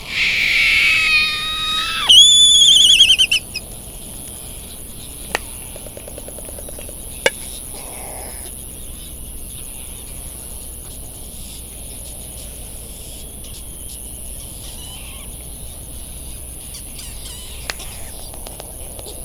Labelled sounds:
Bonin Petrel (Pterodroma hypoleuca)